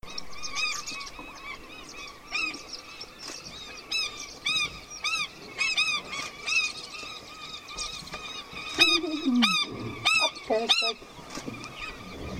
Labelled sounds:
African Skimmer (Rynchops flavirostris)
- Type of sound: flight call, voices
- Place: Kazinga Channel near Mweya, Queen Elizabeth II National Park, Western Region, Uganda
- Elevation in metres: 900
- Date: 2018-05-20 15:00